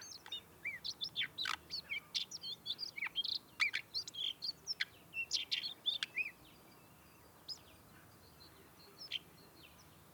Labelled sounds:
Alpine Accentor (Prunella collaris)
- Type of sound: subsong